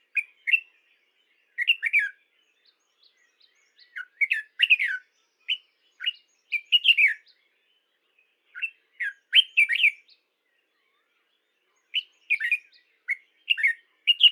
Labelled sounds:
Red-whiskered Bulbul (Pycnonotus jocosus)
- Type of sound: song